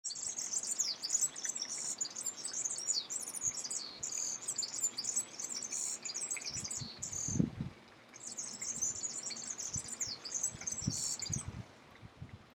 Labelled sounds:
European Serin (Serinus serinus)
- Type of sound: song
- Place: Cerentino, Paese (near Cerentino), Vallemaggia, Ticino, Switzerland
- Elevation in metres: 1000
- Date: 2017-06-17 16:30